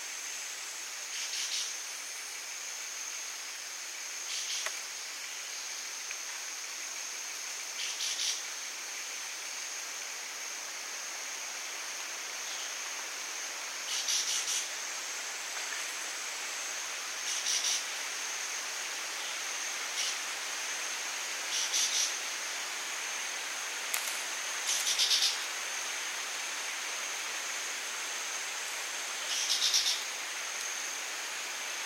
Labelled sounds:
Golden-sided Euphonia (Euphonia cayennensis)
- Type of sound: call